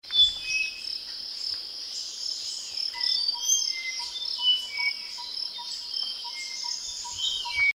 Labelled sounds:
Brown-throated Wattle-eye (Platysteira cyanea)
- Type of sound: song
- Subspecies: cyanea
- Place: Mount Cameroon, Cameroon
- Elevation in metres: 1100
- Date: 2012-03-27